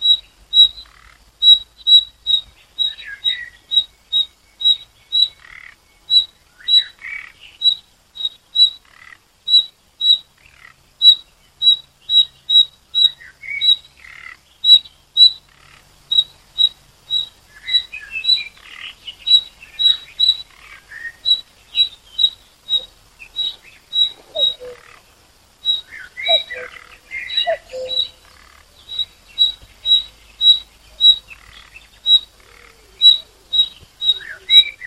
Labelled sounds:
Common Nightingale (Luscinia megarhynchos)
- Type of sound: call